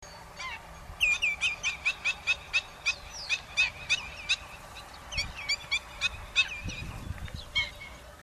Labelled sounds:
Black-winged Stilt (Himantopus himantopus)
- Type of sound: flight call
- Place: Paul de Lagos, Lagos, Faro, Portugal
- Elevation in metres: 30
- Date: 2019-08-27 19:35